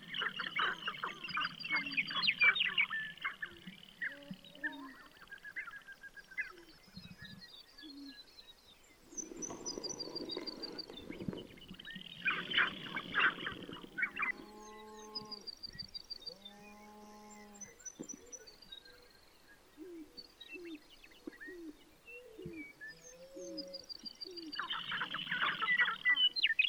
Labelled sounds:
Sharp-tailed Grouse (Tympanuchus phasianellus)
- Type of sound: lek display